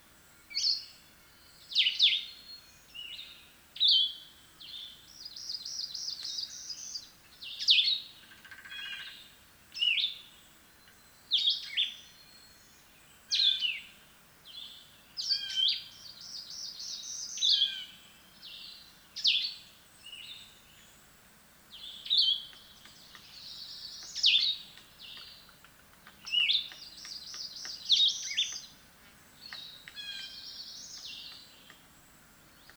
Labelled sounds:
Blue-headed Vireo (Vireo solitarius)
- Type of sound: song